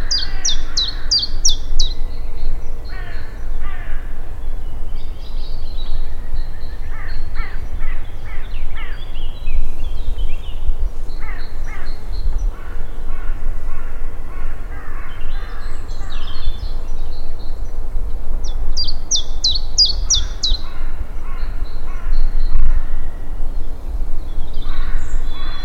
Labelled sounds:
Common Chiffchaff (Phylloscopus collybita)